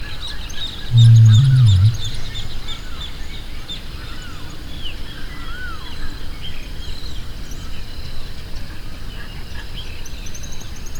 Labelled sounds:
Greater Rhea (Rhea americana)
- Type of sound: song
- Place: Pouso Alegre, Mato Grosso, Brazil
- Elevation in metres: 120
- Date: 2014-08-16 06:18
- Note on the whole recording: Six songs with natural intervals. Presumably given by same bird in a group of 5 about 50 meters away, later 11 individuals seen in same area. Recorded with Olympus LS-11, internal mic